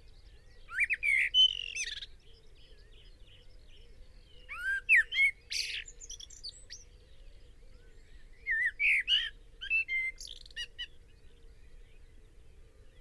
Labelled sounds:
Common Blackbird (Turdus merula)
- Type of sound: song